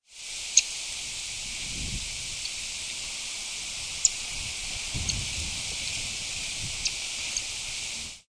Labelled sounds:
White-browed Tit-Spinetail (Leptasthenura xenothorax)
- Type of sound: call
- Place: Abra Malaga area, Cuzco, Peru
- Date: 2009-08-02 09:00
- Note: ID certainty 100%. (Archiv. tape 547 side A track 184 seq. A)